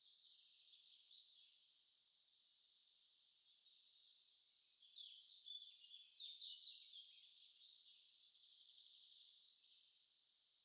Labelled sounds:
Common Firecrest (Regulus ignicapilla)
- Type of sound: call